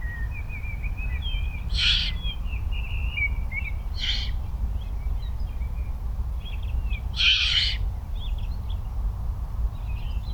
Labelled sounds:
Eurasian Eagle-Owl (Bubo bubo)
- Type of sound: begging call